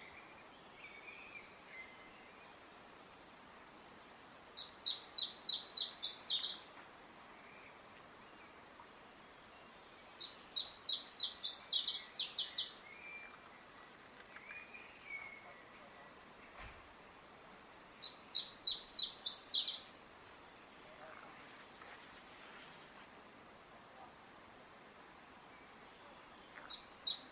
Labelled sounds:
Iberian Chiffchaff (Phylloscopus ibericus)
- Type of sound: song